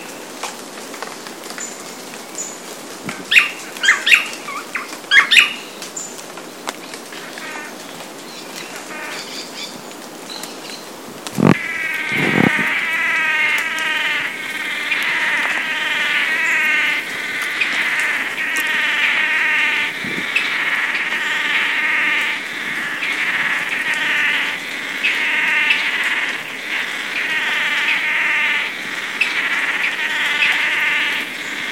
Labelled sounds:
Blue Manakin (Chiroxiphia caudata)
- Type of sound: call